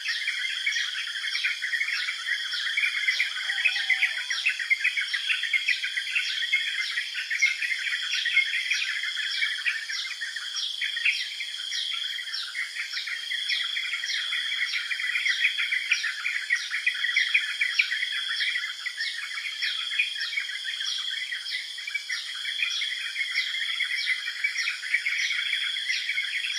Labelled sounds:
Yellow-vented Bulbul (Pycnonotus goiavier)
- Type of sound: song